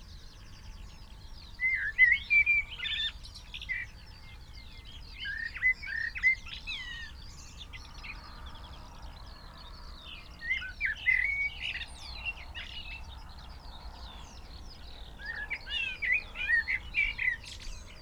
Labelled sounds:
Common Blackbird (Turdus merula)